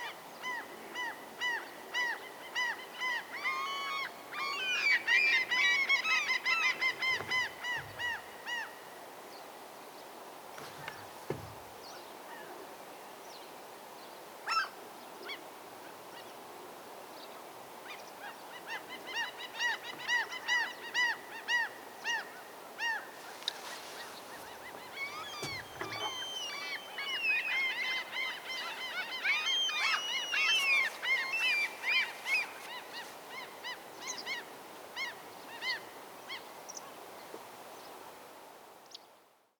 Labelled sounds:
Common Gull (Larus canus)
- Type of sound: call